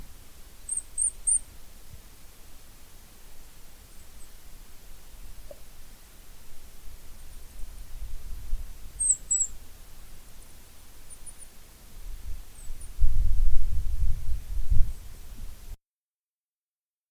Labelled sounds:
Short-tailed Grasswren (Amytornis merrotsyi)
- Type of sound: call
- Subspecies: merrotsyi
- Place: Willow Springs, South Australia, Australia
- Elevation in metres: 700
- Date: 2017-05-14 08:30
- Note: Three note 'seep-seep-seep' and soft twittering